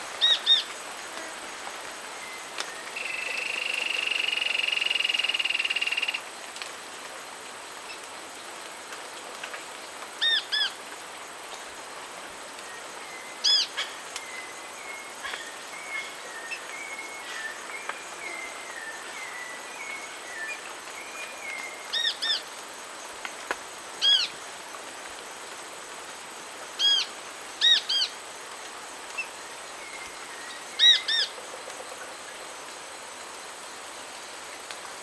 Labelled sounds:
Guianan Streaked Antwren (Myrmotherula surinamensis)